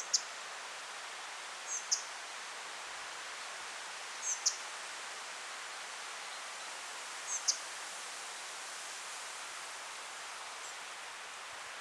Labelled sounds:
Spotted Flycatcher (Muscicapa striata)
- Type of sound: song